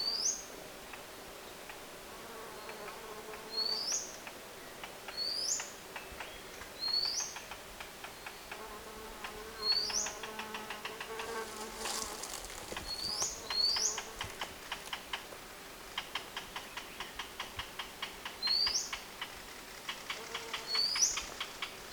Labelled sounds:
Spot-throat (Modulatrix stictigula)
- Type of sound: call